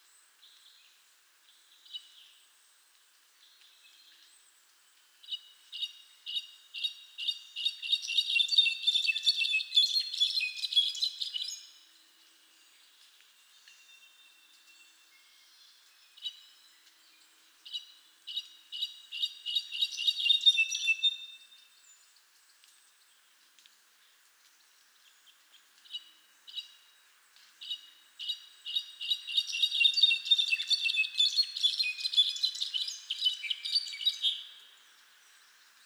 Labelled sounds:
Brown-backed Solitaire (Myadestes occidentalis)
- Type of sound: song